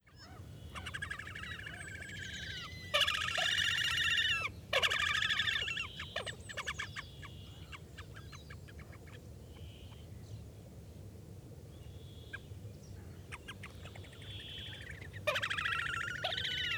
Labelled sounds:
Horned Grebe (Podiceps auritus)
- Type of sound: call
- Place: Obbola, Umeå, Västerbottens län, Sweden
- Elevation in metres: 10
- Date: 2019-05-04 06:00